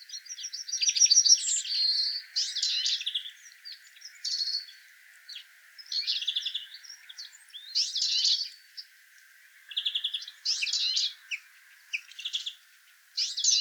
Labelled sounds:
Twite (Linaria flavirostris)
- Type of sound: song